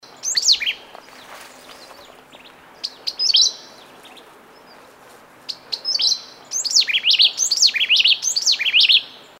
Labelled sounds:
Cabanis's Wren (Cantorchilus modestus)
- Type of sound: song
- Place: La Laguna Lodge, Lake Atitlan, Guatemala
- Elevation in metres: 1200
- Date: 2013-03-09 08:00
- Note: Two birds in dry forest habitat below us down slope